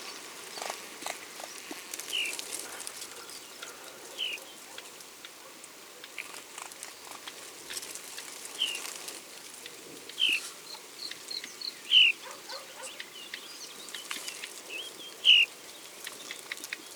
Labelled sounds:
Bluethroat (Luscinia svecica)